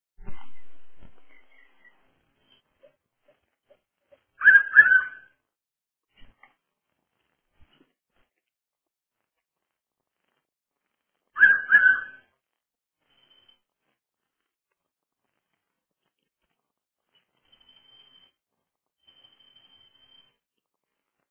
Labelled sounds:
Hooded Pitta (Pitta sordida)
- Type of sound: song
- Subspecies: mefoorana
- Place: Numfor island Indonesia, Indonesia
- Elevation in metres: 80
- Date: 2017-07-04 16:30